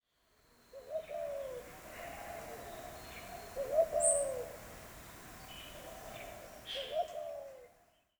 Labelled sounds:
Grey-backed Thrush (Turdus hortulorum)
- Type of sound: call, flight call
- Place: Tianlin Community, Shanghai, China
- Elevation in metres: 10
- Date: 2022-11-16 06:10